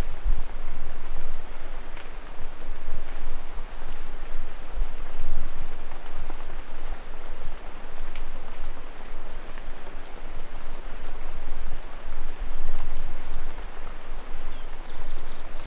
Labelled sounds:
Indigo Flowerpiercer (Diglossa indigotica)
- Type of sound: song